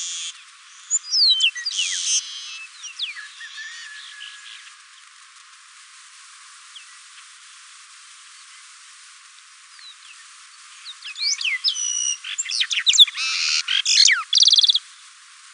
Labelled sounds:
Peruvian Meadowlark (Leistes bellicosus)
- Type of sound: song